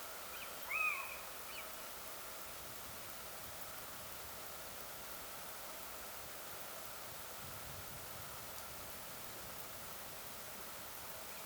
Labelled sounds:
Little Owl (Athene noctua)